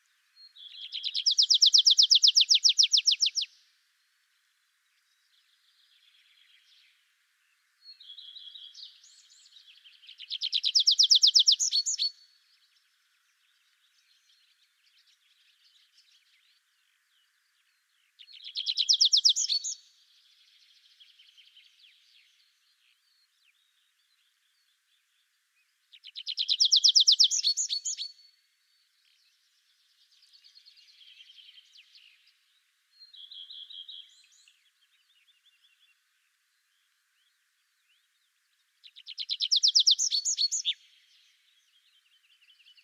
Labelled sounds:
Tree Pipit (Anthus trivialis)
- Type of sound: song